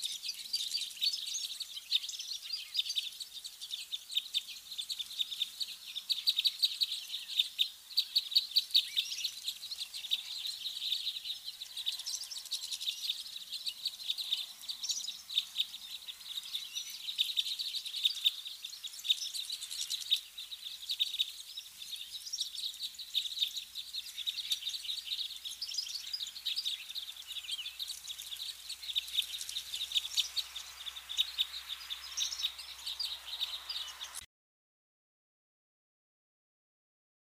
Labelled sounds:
Red Crossbill (Loxia curvirostra)